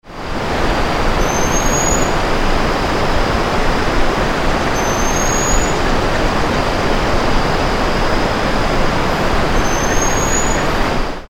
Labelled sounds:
Black-streaked Puffbird (Malacoptila fulvogularis)
- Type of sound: call?
- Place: San Pedro, Manu Road, Cusco, Peru
- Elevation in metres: 1350
- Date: 2008-09-17 16:40